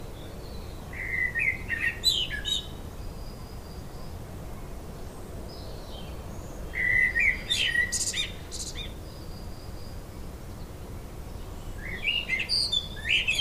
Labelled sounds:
Common Blackbird (Turdus merula)
- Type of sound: song
- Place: Roosendaal, Roosendaal, Noord-Brabant, Netherlands
- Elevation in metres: 10
- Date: 2021-03-25 18:26